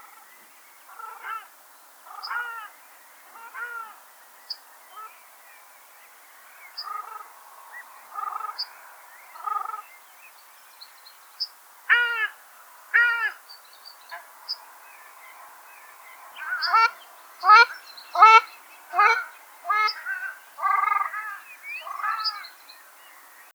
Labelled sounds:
Ruddy Shelduck (Tadorna ferruginea)
- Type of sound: flight call
- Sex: female, male
- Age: adult
- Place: Kiesgrube Thaining, near Vilgertshofen, Landsberg/Lech, Oberbayern, Bayern, Germany
- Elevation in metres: 700
- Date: 2021-04-20 18:41
- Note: a pair of Ruddy Ducks, taking off and flying over